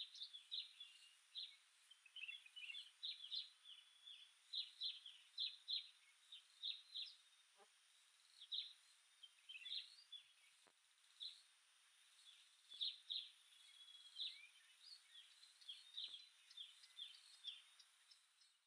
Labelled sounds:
Hill Prinia (Prinia superciliaris)